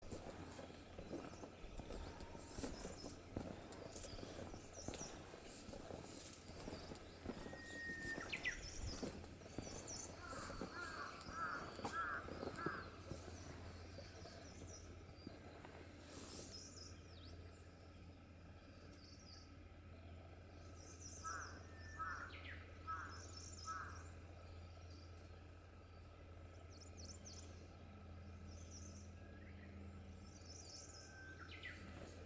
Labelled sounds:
Ijima's Leaf Warbler (Phylloscopus ijimae)
- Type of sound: call
- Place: Miyake Island (near 三宅島 三宅村), Tokyo, Japan
- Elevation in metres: 20
- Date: 2018-06-04 05:13
- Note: At the time I was trying to figure out what I heard,whether i was able to record Izu Thrush. I think Ijima's is the constant here, but what could be the returning Yellow-browed Warbler (but lower) call at 16sec and in a repetion of 3 at 26 sec. If i'm reading the sonogram correctly it is between 3 and 7 khz. Is that also Iijima's or another Leaf Warbler (Yellow-browed or Hume's) or something else altogether? hope to read from you cheers, Gerben